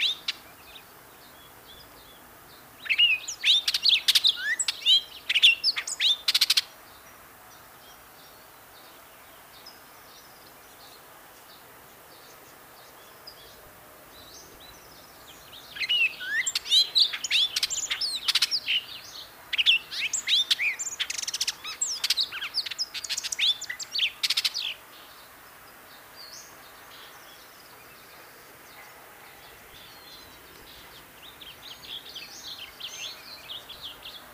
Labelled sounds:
Hooded Oriole (Icterus cucullatus)